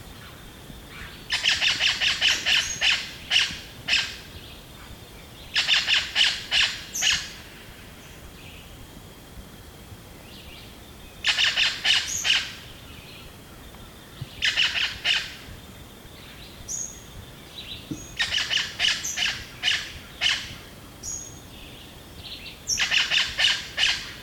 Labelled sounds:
Scaly-headed Parrot (Pionus maximiliani)
- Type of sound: song
- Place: PP Urugua-i, Misiones, Argentina
- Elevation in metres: 320
- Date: 2018-12-03 07:00